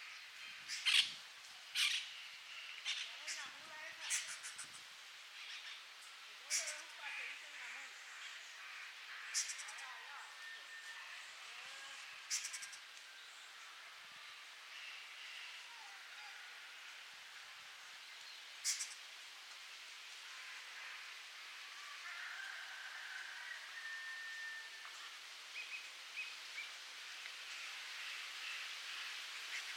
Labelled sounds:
Band-backed Wren (Campylorhynchus zonatus)
- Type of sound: call